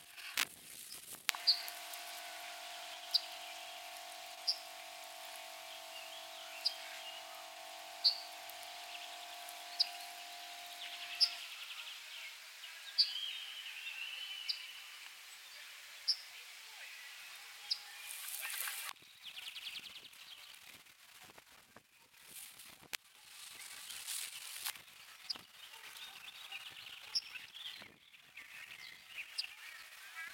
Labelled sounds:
Yellowhammer (Emberiza citrinella)
- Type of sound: call
- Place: Verkių seniūnija (near Vilnius), Vilniaus miesto savivaldybė, Vilnius County, Lithuania
- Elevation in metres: 110
- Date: 2014-06-21 15:43